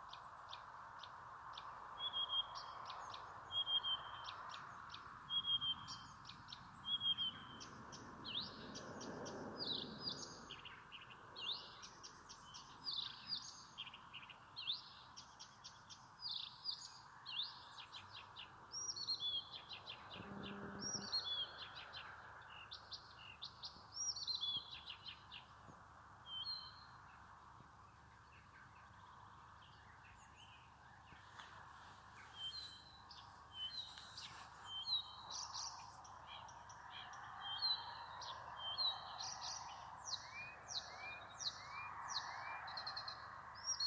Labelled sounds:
Blyth's Reed Warbler (Acrocephalus dumetorum)
- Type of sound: song